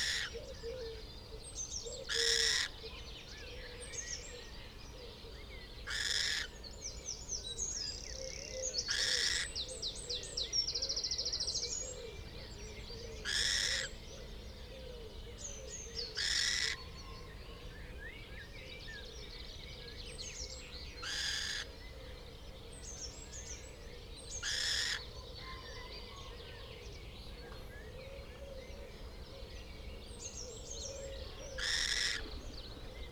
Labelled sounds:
Little Owl (Athene noctua)
- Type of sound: call